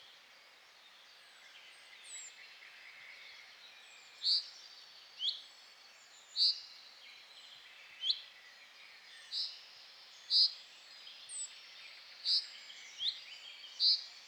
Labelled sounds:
Common Chaffinch (Fringilla coelebs)
- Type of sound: call, song
- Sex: male
- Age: adult
- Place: Arrondissement de Montbard (near Le Val-Larrey), Côte-d'Or, Bourgogne-Franche-Comté, France
- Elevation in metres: 340
- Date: 2023-05-03 07:30
- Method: in the hand